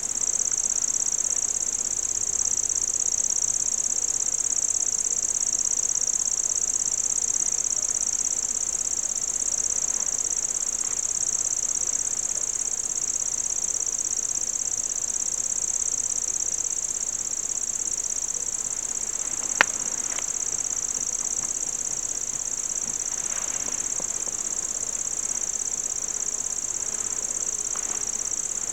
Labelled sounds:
Lanceolated Warbler (Locustella lanceolata)
- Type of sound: song